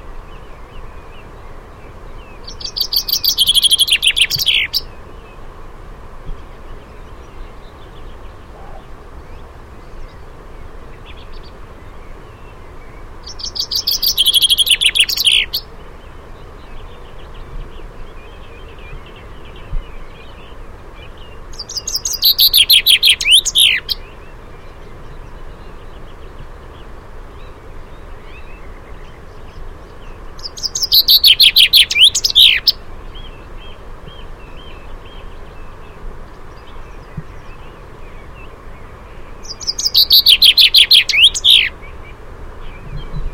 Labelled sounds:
Common Chaffinch (Fringilla coelebs)
- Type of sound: song